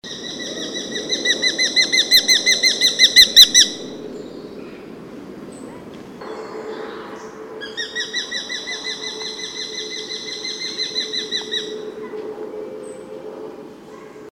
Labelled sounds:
Eurasian Hobby (Falco subbuteo)
- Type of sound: call
- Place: England, United Kingdom
- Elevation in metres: 0
- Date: 2017-08-31 11:00
- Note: location withheld